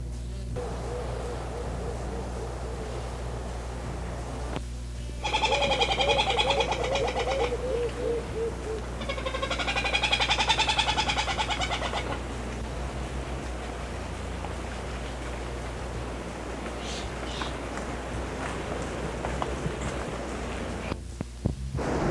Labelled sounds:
Henderson Crake (Zapornia atra)
- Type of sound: song
- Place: Henderson I., Pitcairn Group, UK, United Kingdom
- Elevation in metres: 20
- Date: 2012-02-21 10:00
- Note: natural song, bird unseen